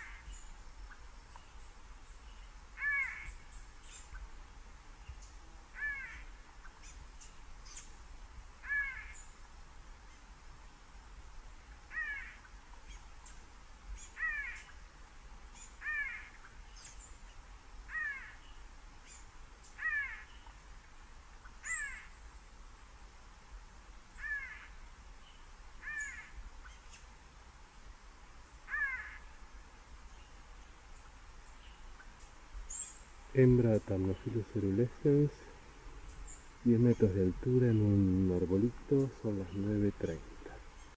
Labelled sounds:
Variable Antshrike (Thamnophilus caerulescens)
- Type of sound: call